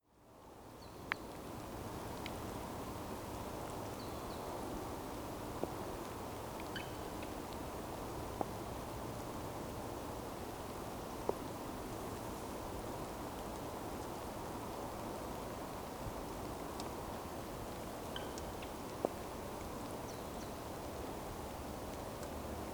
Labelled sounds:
Black Woodpecker (Dryocopus martius)
- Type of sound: call, flight call
- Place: Naturpark Stromberg-Heuchelberg, Baden-Württemberg, Germany
- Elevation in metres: 320
- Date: 2017-01-30 14:50
- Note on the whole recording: Recording starts a few seconds after bird has landed on a deciduous tree